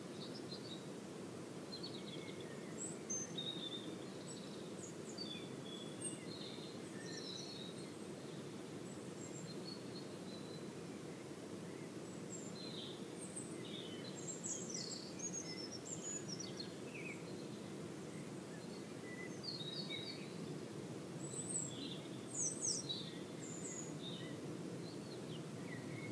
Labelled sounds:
European Robin (Erithacus rubecula)